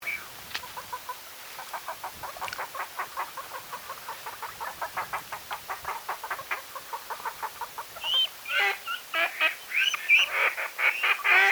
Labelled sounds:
Crested Duck (Lophonetta specularioides)
- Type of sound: call
- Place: Laguna La Ascension, Meseta Lago Buenos Aires, Santa Cruz, Argentina
- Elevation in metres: 1400
- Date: 2018-03-16 21:00
- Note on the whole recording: A bunch of different calls including a weird 'fart' call I've only heard a few times before and never been able to record (~0:44, a bit difficult to hear, need to turn up the volume a bit), from a group of about 20 gathering together before dusk and preening and bathing, about 50ft away